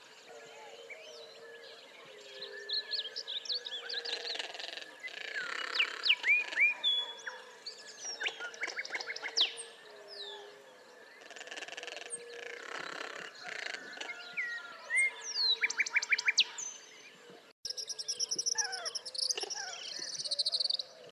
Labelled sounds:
Crested Caracara (Caracara plancus)
- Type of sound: call